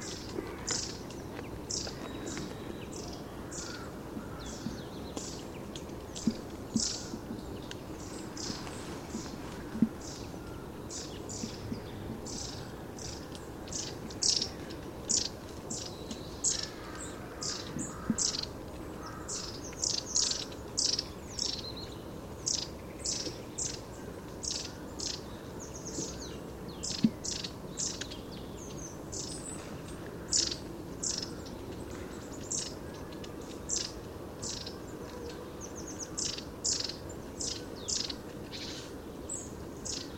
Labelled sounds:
Long-tailed Tit (Aegithalos caudatus)